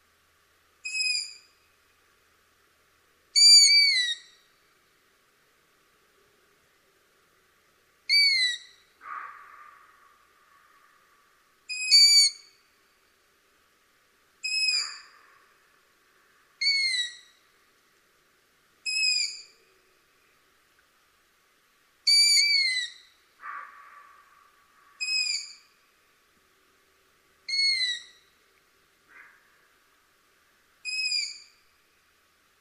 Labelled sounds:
Long-eared Owl (Asio otus)
- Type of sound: calls from juvenile